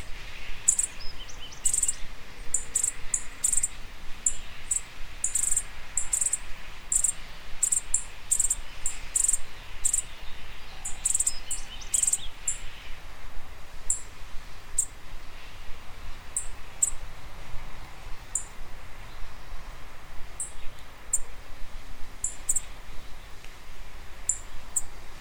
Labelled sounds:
Chipping Sparrow (Spizella passerina)
- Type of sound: call